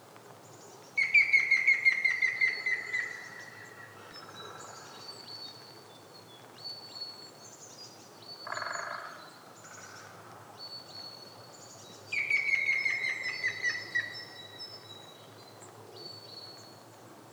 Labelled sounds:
Grey-headed Woodpecker (Picus canus)
- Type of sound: song